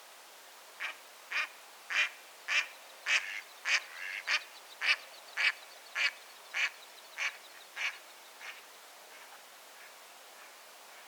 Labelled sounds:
Mallard (Anas platyrhynchos)
- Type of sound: nocturnal flight call
- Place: Tombeek Kerkstraat (near Overijse), Vlaams-Brabant, Vlaanderen, Belgium
- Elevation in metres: 50
- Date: 2021-03-01 01:30